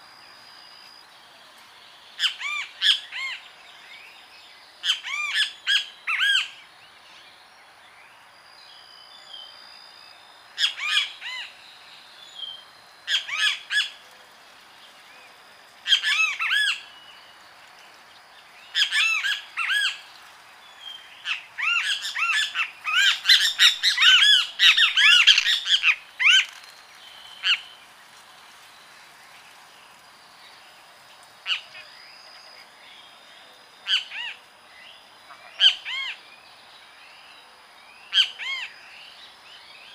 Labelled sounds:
Great Kiskadee (Pitangus sulphuratus)